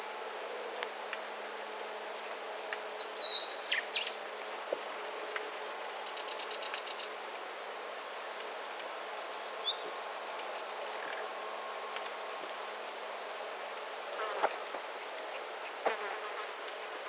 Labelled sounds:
Common Nightingale (Luscinia megarhynchos)
- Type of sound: alarm call, subsong
- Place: Ervedal, Avis, Portalegre, Portugal
- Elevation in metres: 200
- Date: 2022-09-09 08:30